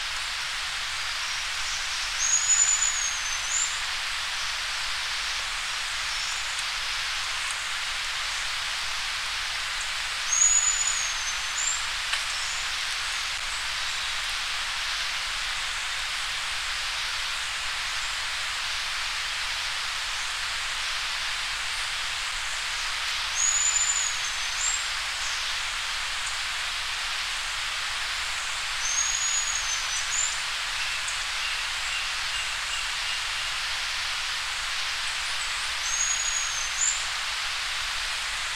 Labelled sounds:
Hazel-fronted Pygmy Tyrant (Pseudotriccus simplex)
- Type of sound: song
- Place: Manu Andean Slope, Cuzco, Peru
- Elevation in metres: 1000
- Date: 1995-06-27 09:00
- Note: ID certainty 100%. (Archiv. tape 30 side A track 14 seq. A)